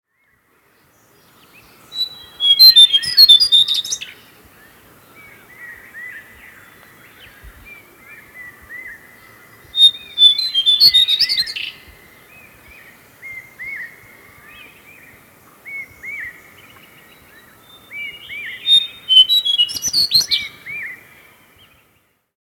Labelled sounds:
Lesser Shortwing (Brachypteryx leucophris)
- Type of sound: song
- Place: Yongkola, Bhutan
- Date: 2001-04-26